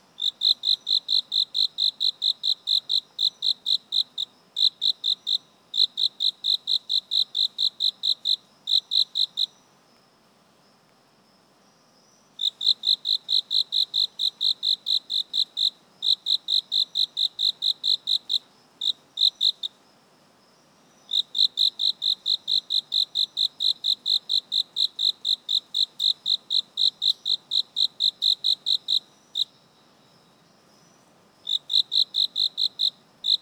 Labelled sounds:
Japanese burrowing cricket (Velarifictorus micado)
- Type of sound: calling song